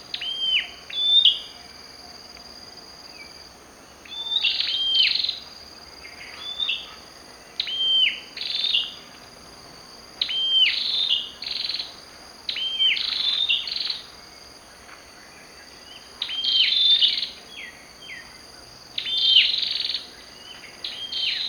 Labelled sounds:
Ashy Tailorbird (Orthotomus ruficeps)